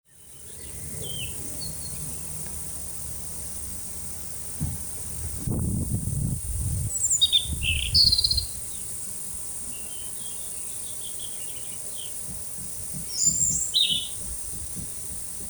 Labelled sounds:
European Robin (Erithacus rubecula)
- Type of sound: call
- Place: Zenica, Bosnia Herzegovina
- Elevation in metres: 440
- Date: 2017-09-02 16:30
- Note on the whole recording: Crvendać